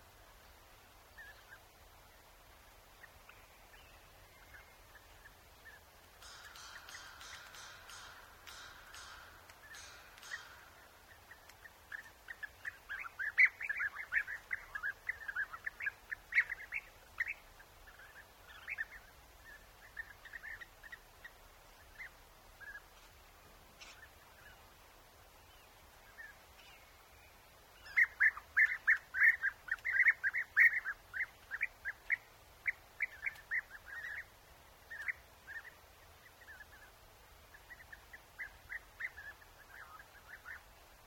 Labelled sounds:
European Bee-eater (Merops apiaster)